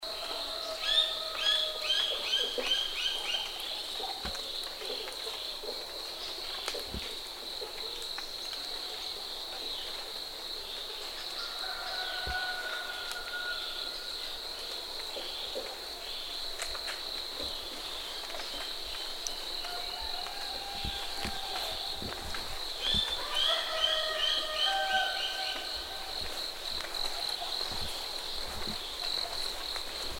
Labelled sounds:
Bay Woodpecker (Blythipicus pyrrhotis)
- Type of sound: song
- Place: Longheng Village, Chongzuo, Guangxi, China
- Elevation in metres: 180
- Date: 2021-10-25 06:30